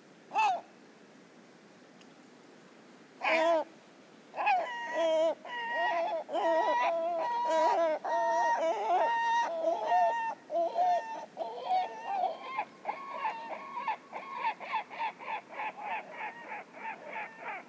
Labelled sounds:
Great Black-backed Gull (Larus marinus)
- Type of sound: flight call